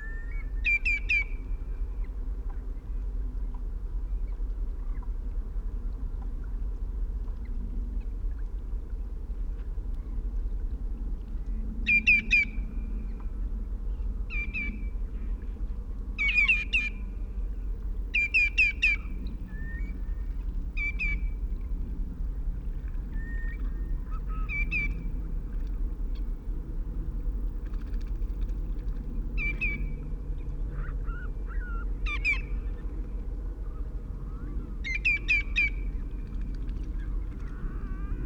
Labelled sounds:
Common Greenshank (Tringa nebularia)
- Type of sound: call